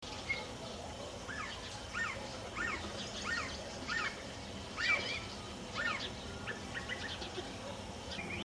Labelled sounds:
Green-barred Woodpecker (Colaptes melanochloros)
- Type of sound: song
- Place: Minas, Uruguay
- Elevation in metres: 00
- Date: 2007-07-18 9:15